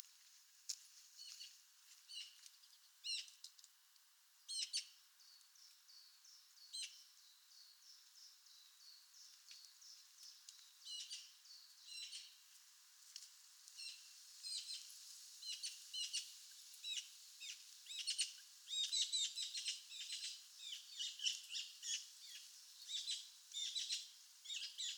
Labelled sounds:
Eurasian Magpie (Pica pica)
- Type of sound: begging call, call
- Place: Sausset Park (near Aulnay-sous-Bois), Seine-Saint-Denis, Île-de-France, France
- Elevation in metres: 70
- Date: 2022-04-20 16:30